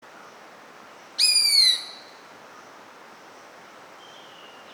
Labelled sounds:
Indian Pitta (Pitta brachyura)
- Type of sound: alarm call
- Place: Kitulgala Kelani Forest reserve, Sri Lanka
- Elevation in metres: 160
- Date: 2021-02-10 09:30